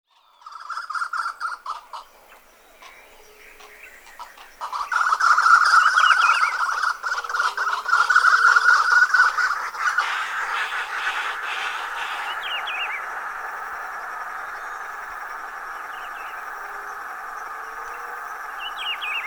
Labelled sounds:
Greater Ani (Crotophaga major)
- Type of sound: canto
- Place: Hotel Pedra dos Ventos, Brazil
- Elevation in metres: 215
- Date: 2019-03-24 15:05